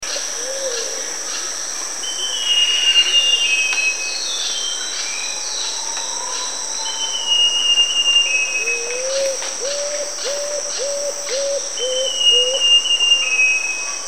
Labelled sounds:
Rusty Mouse-warbler (Origma murina)
- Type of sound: song
- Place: Nymbokrang, Indonesia
- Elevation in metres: 206
- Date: 2019-08-19 08:27